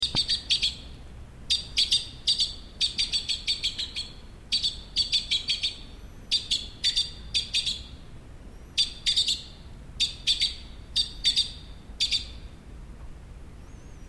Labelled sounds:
Yellow-billed Blue Magpie (Urocissa flavirostris)
- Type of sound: call
- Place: India Sarahan, Shimla, Himachal Pradesh, India
- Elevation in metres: 2200
- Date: 2012-12-27 12:00